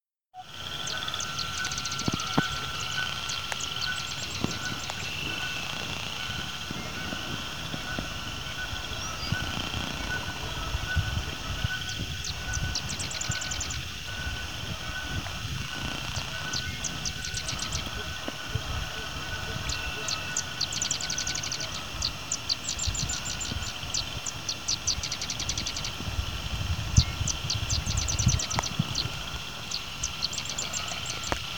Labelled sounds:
Sedge Wren (Cistothorus stellaris)
- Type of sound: song
- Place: Riethmiller Road Grassland, Waterloo Township, Jackson, County, MI, United States
- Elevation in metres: 280
- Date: 2017-04-23 09:26
- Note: Originally recorded as a video file with a Samsung S6 phone. Converted to mp3 format with Audacity, amplified and a section with loud clicking removed Singing from sedges at edge of a large cattail marsh